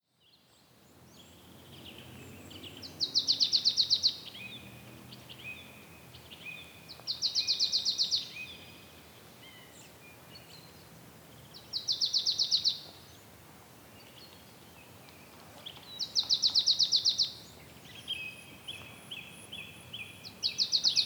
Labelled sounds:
Marsh Tit (Poecile palustris)
- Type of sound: song
- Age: adult
- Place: Naturpark Stromberg-Heuchelberg, Baden-Württemberg, Germany
- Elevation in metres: 300
- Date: 2020-03-01 16:27
- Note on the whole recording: Two types of verses. Starts with type 1, changes to a mix of type 1 and 2 at 0:53, then back to type 1 at 5:35. Deciduous forest. High-pass filter 75 Hz 48 dB, 400 Hz 6 dB. Cut out some handling noise (indicated by fade out / fade in)